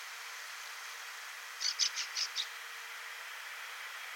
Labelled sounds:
Ring Ouzel (Turdus torquatus)
- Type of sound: nocturnal flight call
- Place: Bremerhaven, Bremen, Germany
- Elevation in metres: 10
- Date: 2024-04-05 22:00